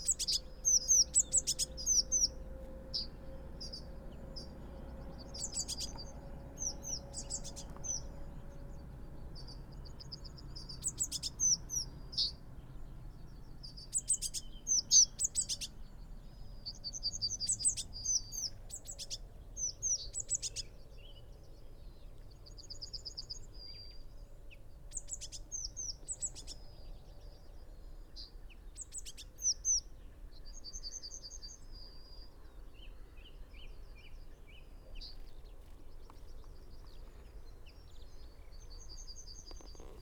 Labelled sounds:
Eurasian Blue Tit (Cyanistes caeruleus)
- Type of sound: song